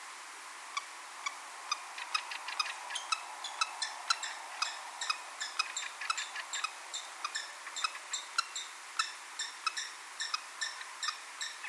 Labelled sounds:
Common Kestrel (Falco tinnunculus)
- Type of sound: call, song
- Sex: female, male
- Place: Straumsbukta, Norway
- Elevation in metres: 20
- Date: 2014-05-08 04:00
- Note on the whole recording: Recorder left overnight near nestsite of the Kestrel